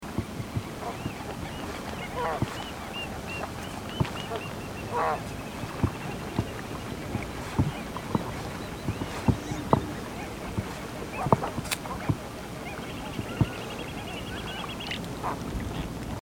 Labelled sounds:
Chilean Flamingo (Phoenicopterus chilensis)
- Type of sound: call
- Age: juvenile
- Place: Trilha do Talha-Mar, PARNA Lagoa do Peixe, Tavares, Rio Grande do Sul, Brazil
- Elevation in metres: 0
- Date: 2019-11-21 07:00